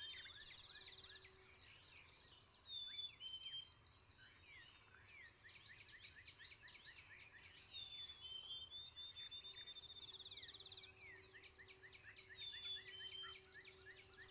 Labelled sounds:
Blackpoll Warbler (Setophaga striata)